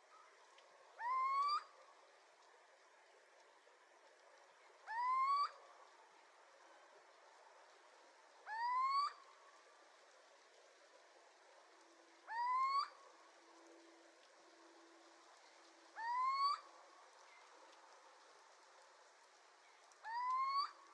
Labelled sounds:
Little Owl (Athene noctua)